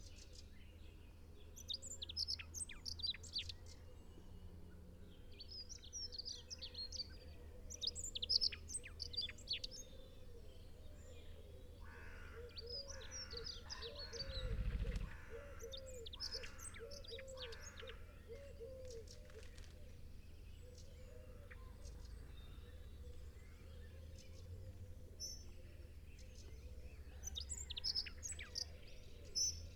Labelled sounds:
Dunnock (Prunella modularis)
- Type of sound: song
- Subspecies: occidentalis
- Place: Ryedale District, (near Helperthorpe), North Yorkshire, England, United Kingdom
- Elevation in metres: 80
- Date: 2019-02-26 06:28